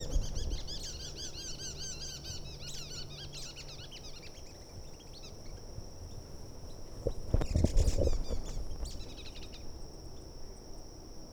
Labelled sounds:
Brown-headed Nuthatch (Sitta pusilla)
- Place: Rabun, Baldwin County, Alabama, United States
- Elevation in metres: 70
- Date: 2022-04-23 18:00